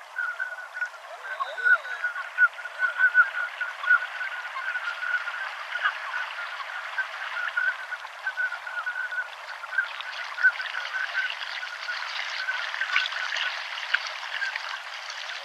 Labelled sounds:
Common Scoter (Melanitta nigra)